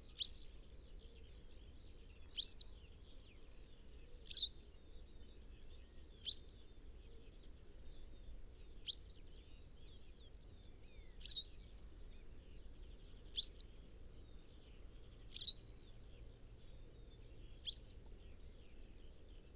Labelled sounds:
Western Yellow Wagtail (Motacilla flava)